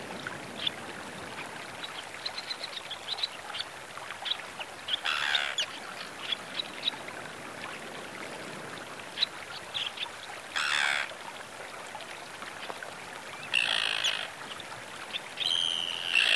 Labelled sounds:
Purple Sandpiper (Calidris maritima)
- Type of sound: call
- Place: Hotellneset, Longyearbyen, Norway
- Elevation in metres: 5
- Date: 2012-08-12 14:00
- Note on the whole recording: H4n Internal mics